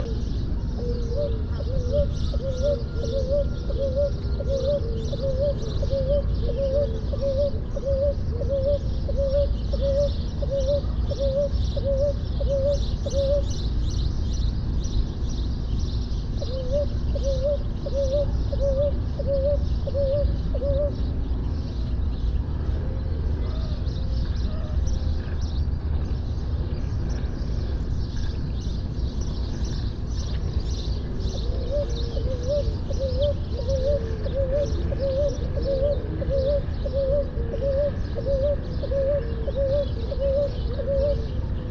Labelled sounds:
Ruddy Ground Dove (Columbina talpacoti)
- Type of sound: song
- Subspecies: eluta
- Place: Privanzas Los Mochis Ahome, Sinaloa, Mexico
- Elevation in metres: 10
- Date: 2019-07-09 08:30